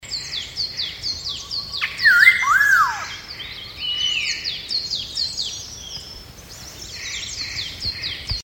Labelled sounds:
Great Parrotbill (Conostoma aemodium)
- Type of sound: song
- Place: Dodena, Thimphu, Bhutan
- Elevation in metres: 2500
- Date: 2020-05-07 07:30